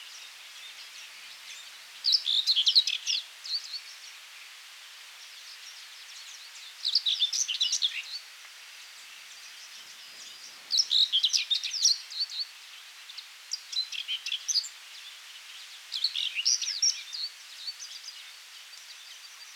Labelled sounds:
Common Whitethroat (Curruca communis)
- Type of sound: song
- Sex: male
- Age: adult
- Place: Polder nahe Stützkow, Germany
- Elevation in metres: 0
- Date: 2021-06-17 13:04
- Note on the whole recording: Gebüsch am Deich